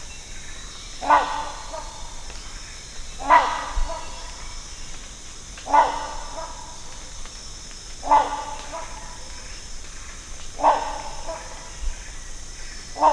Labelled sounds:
Rhinoceros Hornbill (Buceros rhinoceros)
- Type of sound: call